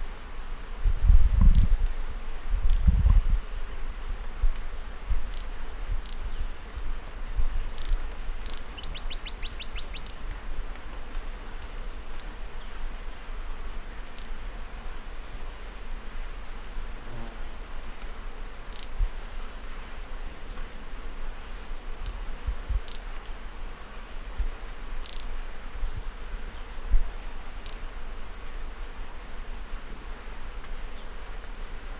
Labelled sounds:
Bronze-olive Pygmy Tyrant (Pseudotriccus pelzelni)